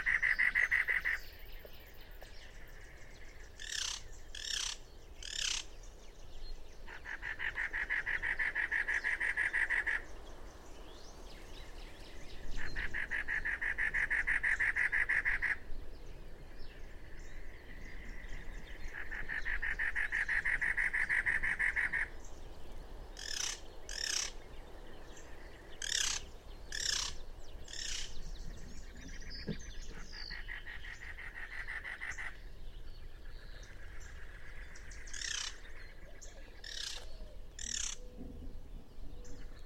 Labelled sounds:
Cactus Wren (Campylorhynchus brunneicapillus)